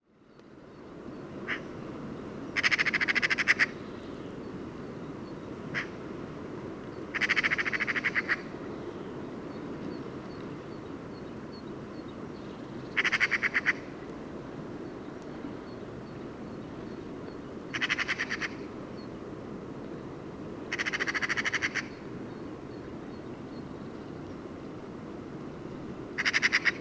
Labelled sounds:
Eurasian Magpie (Pica pica)
- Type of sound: call
- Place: Landsort, Nynäshamn Municipality, Stockholms län, Sweden
- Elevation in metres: 10
- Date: 2023-03-19 14:00